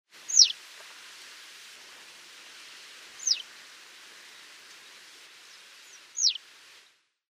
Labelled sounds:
Citrine Wagtail (Motacilla citreola)
- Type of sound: song
- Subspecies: citreola
- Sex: male
- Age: adult
- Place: Powiat pucki, Pomorskie, Poland
- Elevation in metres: 20
- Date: 2019-04-13 17:00